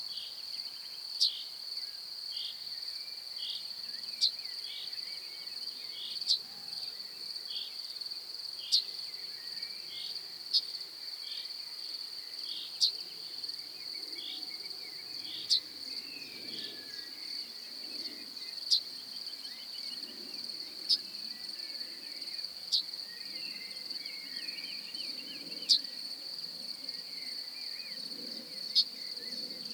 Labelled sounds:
Yellowhammer (Emberiza citrinella)
- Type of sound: call